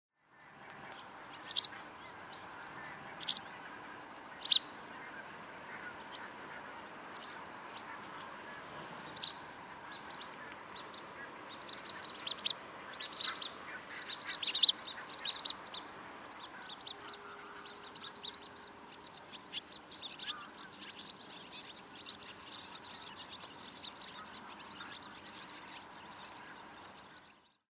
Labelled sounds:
Barn Swallow (Hirundo rustica)
- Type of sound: call, flight call
- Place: Doelpolder, Doel, Oost-Vlaanderen, Belgium
- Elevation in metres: 0
- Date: 2021-09-02 08:00